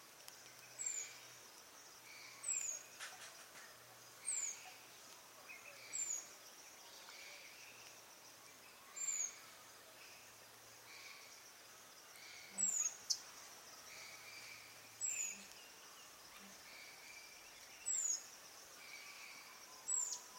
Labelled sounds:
Spotted Flycatcher (Muscicapa striata)
- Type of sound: song
- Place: Xanadu Farm, Lusaka, Zambia
- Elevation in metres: 1300
- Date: 2014-11-13 07:00